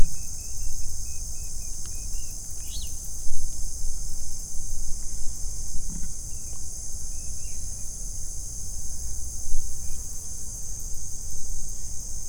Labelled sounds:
Alder Flycatcher (Empidonax alnorum)
- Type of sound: call
- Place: 1 (near Elm Grove), Bossier Parish, Louisiana, United States
- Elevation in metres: 40
- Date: 2013-08-09 07:54
- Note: After XC215900. Another of different group of 3 birds